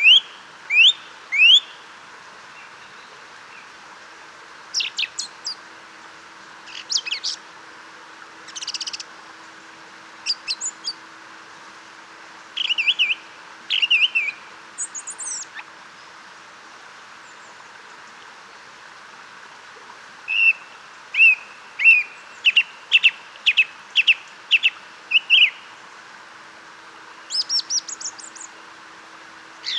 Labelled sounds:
Song Thrush (Turdus philomelos)
- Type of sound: song